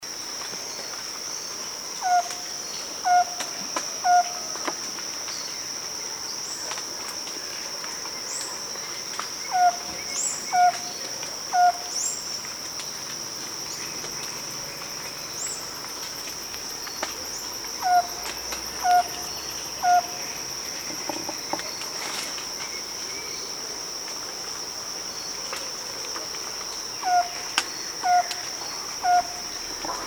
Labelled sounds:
Amazonian Antpitta (Hylopezus berlepschi)
- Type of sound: song
- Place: Serra dos Carajás. Rio Parauapebas, Brazil
- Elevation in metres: 160
- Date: 2002-02-02 07:17